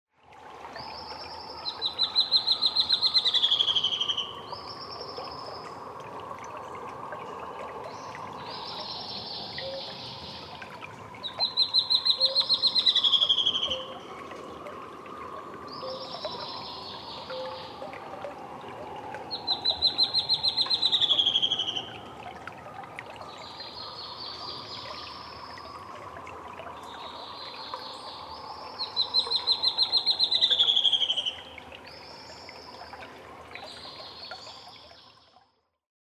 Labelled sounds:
Rufous-faced Antbird (Myrmelastes rufifacies)
- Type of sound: song
- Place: Sinop, Mato Grosso, Brazil
- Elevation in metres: 360
- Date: 2016-08-01 07:00